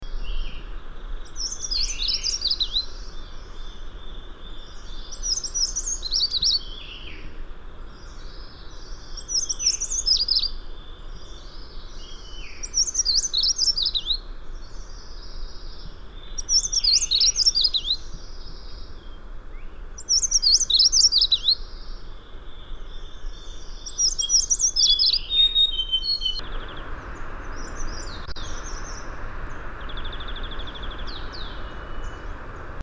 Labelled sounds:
Kloss's Leaf Warbler (Phylloscopus ogilviegranti)
- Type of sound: song
- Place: Lang Bian mountain reserve, Lâm Đồng, Vietnam
- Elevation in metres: 1800
- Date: 2017-02-08 06:13